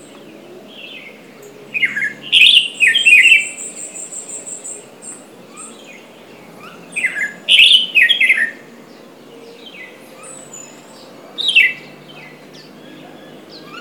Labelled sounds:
Red-whiskered Bulbul (Pycnonotus jocosus)